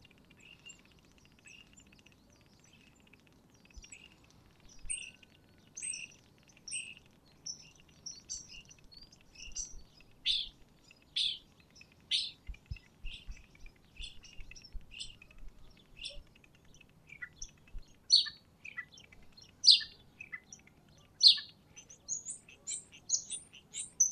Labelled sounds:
Common Starling (Sturnus vulgaris)
- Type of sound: song